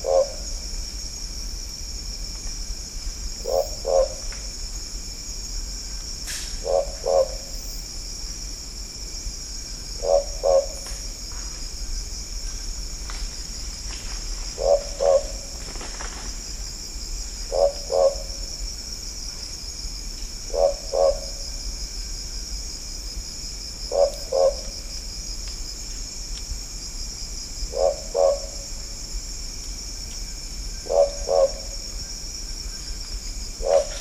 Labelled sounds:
Australian Boobook (Ninox boobook)
- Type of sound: song